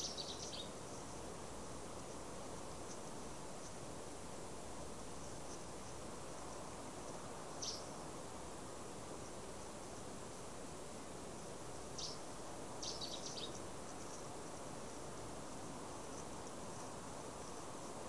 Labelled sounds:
Cetti's Warbler (Cettia cetti)
- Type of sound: song